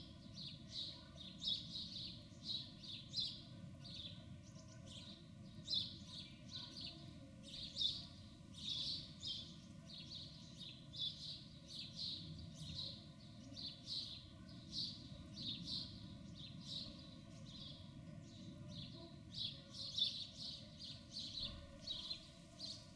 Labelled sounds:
House Sparrow (Passer domesticus)